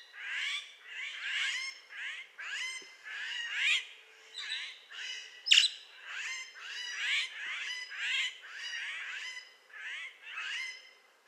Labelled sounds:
Mexican Cacique (Cassiculus melanicterus)
- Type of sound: call